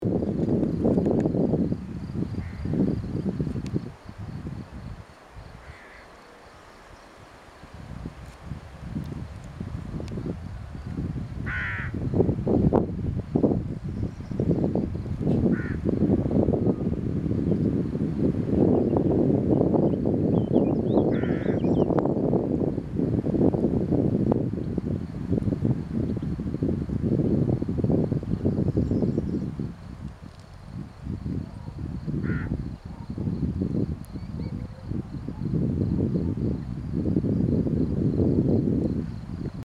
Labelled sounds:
Rook (Corvus frugilegus)
- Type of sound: flight call
- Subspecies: frugilegus
- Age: adult
- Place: Toky, Pidvolochys'kyi district, Ternopil's'ka oblast, Ukraine
- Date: 2022-05-15 17:54